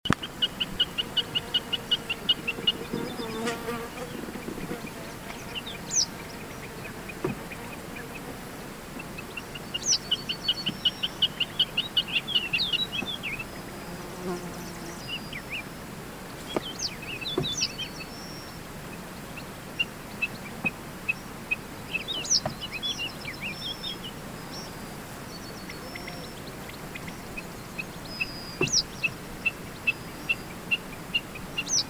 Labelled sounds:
Common Snipe (Gallinago gallinago)
- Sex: female, male
- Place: Montalegre e Padroso (near Montalegre), Montalegre, Vila Real, Portugal
- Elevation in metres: 1100
- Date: 2015-07-12 07:30